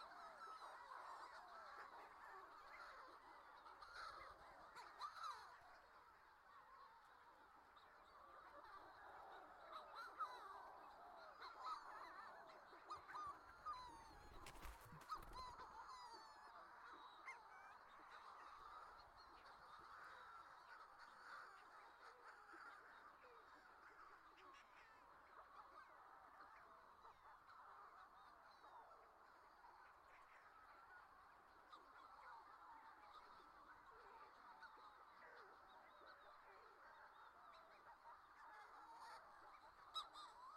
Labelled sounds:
Manx Shearwater (Puffinus puffinus)